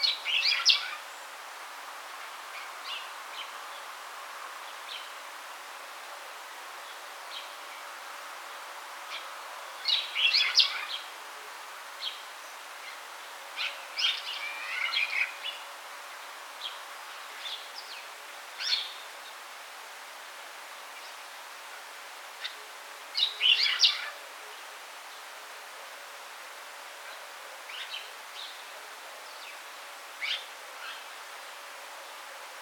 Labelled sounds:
Red-rumped Swallow (Cecropis daurica)
- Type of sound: song